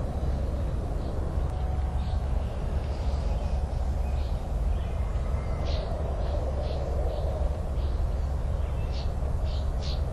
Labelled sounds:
Northern Rough-winged Swallow (Stelgidopteryx serripennis)
- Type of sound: flight call